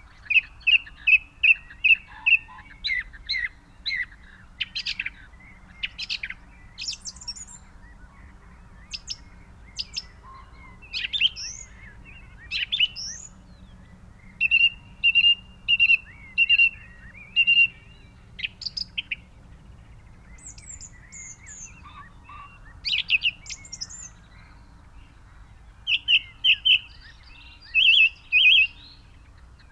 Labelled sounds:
Song Thrush (Turdus philomelos)
- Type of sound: song